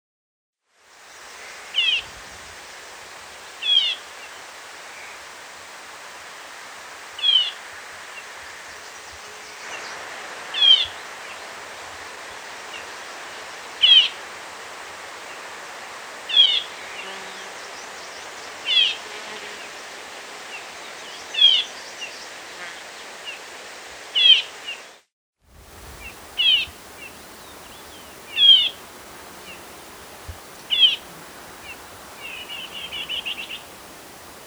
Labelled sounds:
Stripe-throated Yuhina (Yuhina gularis)
- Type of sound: call
- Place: Khebethang Nature Center, Wangdue Phodrang, Bhutan
- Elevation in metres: 2800
- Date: 1994-05-19 09:00